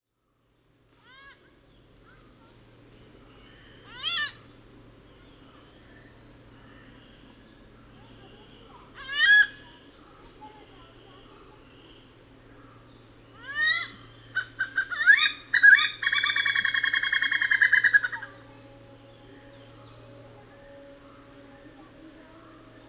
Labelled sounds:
Malabar Grey Hornbill (Ocyceros griseus)
- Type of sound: call
- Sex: male
- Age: adult
- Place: Aralam Wildlife Sanctuary, India
- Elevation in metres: 100
- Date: 2023-03-12 17:00